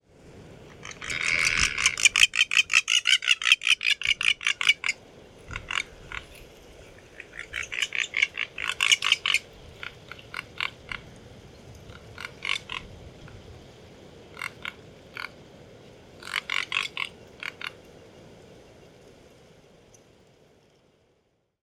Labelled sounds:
Red-footed Booby (Sula sula)
- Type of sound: alarm call, call
- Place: Anaa, Îles Tuamotu, Îles Tuamotu-Gambier, France
- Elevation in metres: 0
- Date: 2021-01-20 16:20